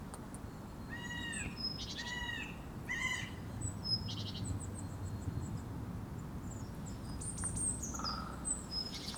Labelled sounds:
Middle Spotted Woodpecker (Dendrocoptes medius)
- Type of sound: song
- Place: Berlin, Berlin, Germany
- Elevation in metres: 30
- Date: 2018-02-26 10:00